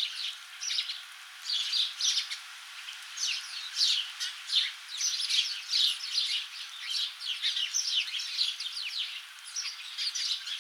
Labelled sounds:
House Sparrow (Passer domesticus)